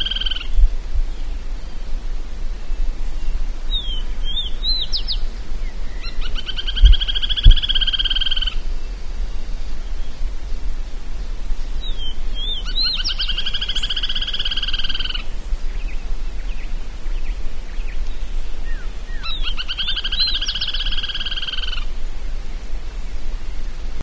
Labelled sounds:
Cinereous-breasted Spinetail (Synallaxis hypospodia)
- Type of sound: song